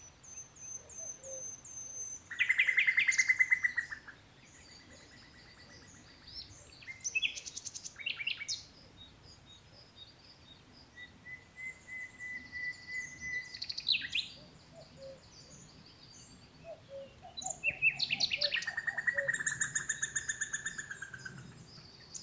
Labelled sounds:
Common Cuckoo (Cuculus canorus)
- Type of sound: call
- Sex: female
- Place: Vascoveiro, Pinhel, Guarda, Portugal
- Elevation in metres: 600
- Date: 2019-04-13 08:00